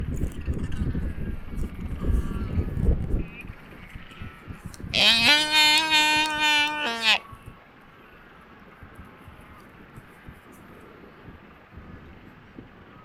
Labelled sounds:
Black-browed Albatross (Thalassarche melanophris)
- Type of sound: alarm call, call, song
- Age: adult
- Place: Sourcil Noir, France
- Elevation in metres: 60
- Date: 2022-12-12 10:00